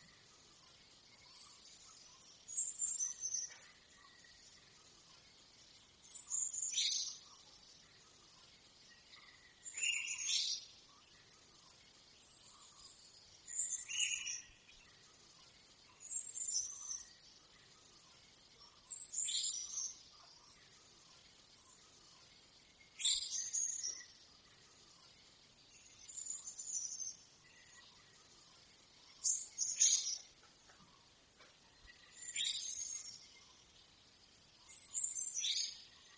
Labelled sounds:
Snowy-browed Flycatcher (Ficedula hyperythra)
- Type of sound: song